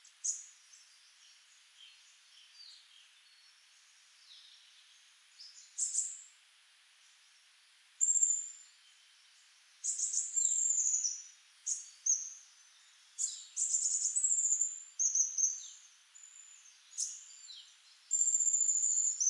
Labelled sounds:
Black-throated Sunbird (Aethopyga saturata)
- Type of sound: song